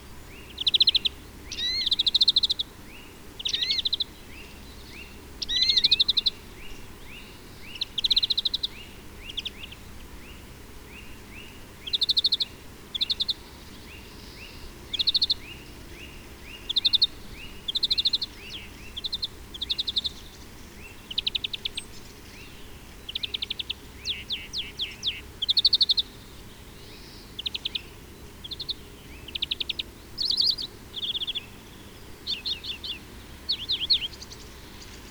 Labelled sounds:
European Greenfinch (Chloris chloris)
- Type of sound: song